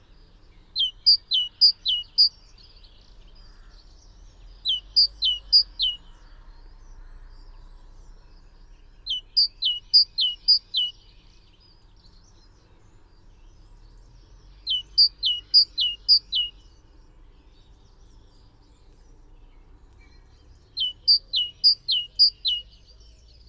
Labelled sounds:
Great Tit (Parus major)
- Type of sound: call
- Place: Ryedale District (near Helperthorpe), North Yorkshire, England, United Kingdom
- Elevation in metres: 80
- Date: 2018-02-23 05:46
- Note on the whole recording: Great tit call ... song ... not filtered ... parabolic ... background noise